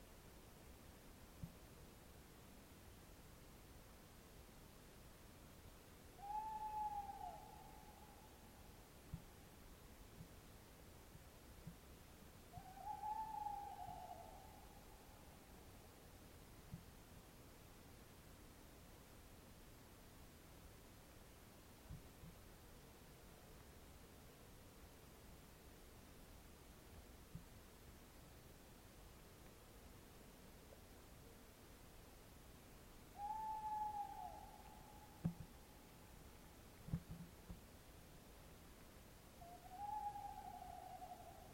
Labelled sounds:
Tawny Owl (Strix aluco)
- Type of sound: song